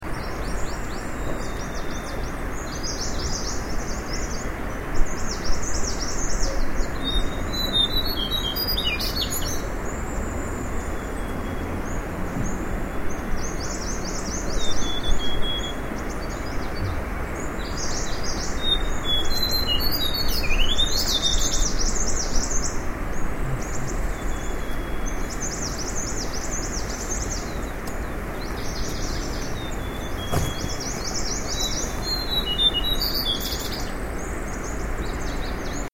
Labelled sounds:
Himalayan Shortwing (Brachypteryx cruralis)
- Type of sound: song
- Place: Tingtibi, Bhutan
- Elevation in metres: 1200
- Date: 2011-04-13 9:21